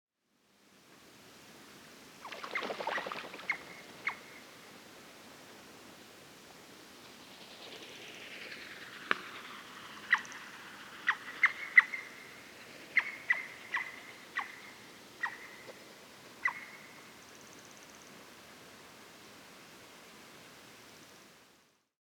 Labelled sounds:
Pink-eared Duck (Malacorhynchus membranaceus)
- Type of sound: call, flight call
- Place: Mount Wood Homestead area, Sturt NP, New South Wales, Australia
- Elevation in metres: 130
- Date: 2020-08-27 22:00